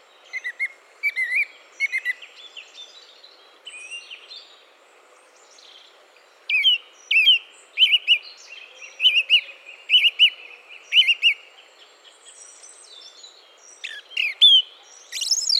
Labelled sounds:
Song Thrush (Turdus philomelos)
- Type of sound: song